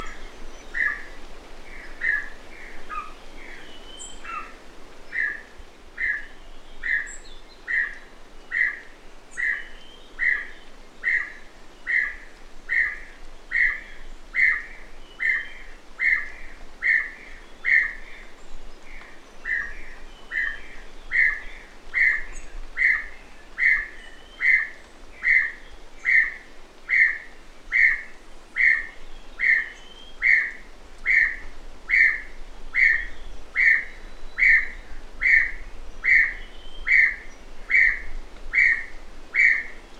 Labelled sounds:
Tawny-breasted Tinamou (Nothocercus julius)
- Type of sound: song
- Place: La Mesenia, Colombia
- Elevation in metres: 2600